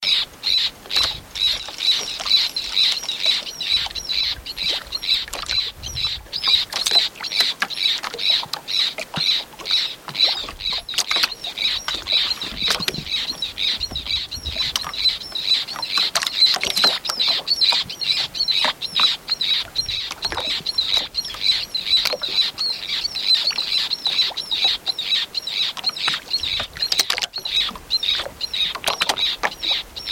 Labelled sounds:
Black Tern (Chlidonias niger)
- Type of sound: call
- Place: Sur de Amapala, El Salvador
- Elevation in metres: -10
- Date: 2014-08-03 11:00